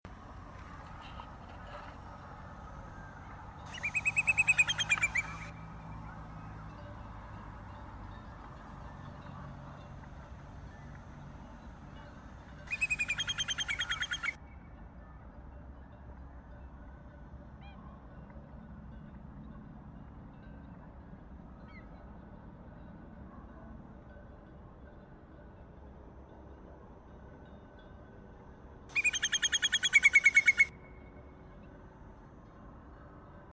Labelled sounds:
Eurasian Whimbrel (Numenius phaeopus)
- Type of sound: call
- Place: Paul de Lagos, Lagos, Faro, Portugal
- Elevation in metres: 30
- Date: 2019-08-27 20:17